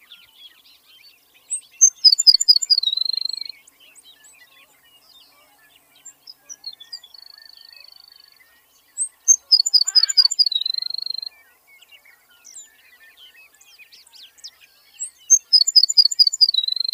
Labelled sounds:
Baird's Sparrow (Centronyx bairdii)
- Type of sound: song